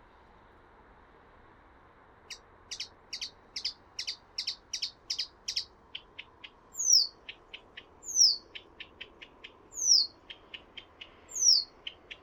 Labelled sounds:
Blyth's Reed Warbler (Acrocephalus dumetorum)
- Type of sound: song